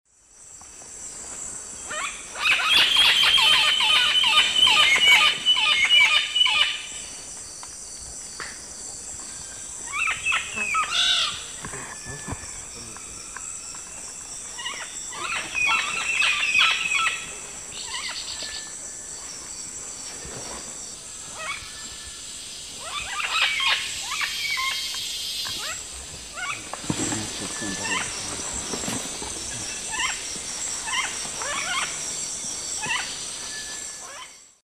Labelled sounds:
Red-fan Parrot (Deroptyus accipitrinus)
- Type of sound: call
- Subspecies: accipitrinus
- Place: Pastaza: Kapawi area, left bank Río Pastaza, Ecuador
- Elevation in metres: 250
- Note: Moore et al. 2013: Bird Sounds of Ecuador DVD 2 pairs. Edited